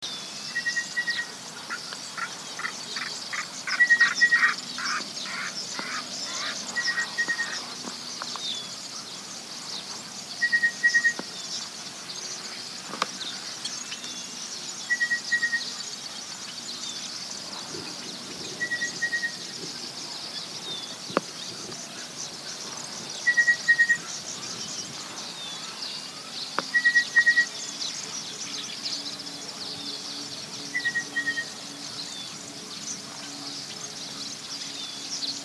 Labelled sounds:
Bokmakierie (Telophorus zeylonus)
- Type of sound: song
- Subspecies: zeylonus
- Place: Benfontijn Gamereserve, Lejweleputswa, Free State, South Africa
- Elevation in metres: 1200
- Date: 2013-01-10